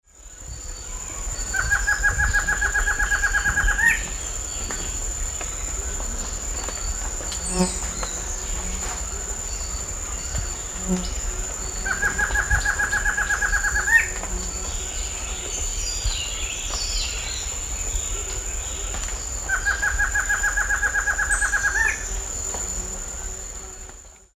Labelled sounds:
Black-crowned Antshrike (Thamnophilus atrinucha)
- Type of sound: song
- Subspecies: atrinucha
- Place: Esmeraldas: San Miguel, Río Cayapas, Ecuador
- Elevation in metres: 70